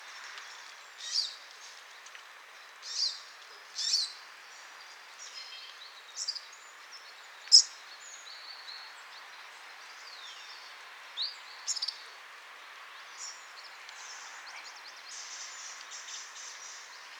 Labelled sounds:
European Serin (Serinus serinus)
- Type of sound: buzz call, call
- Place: Herblay, Val-d'Oise, Île-de-France, France
- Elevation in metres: 20
- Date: 2019-11-24 08:30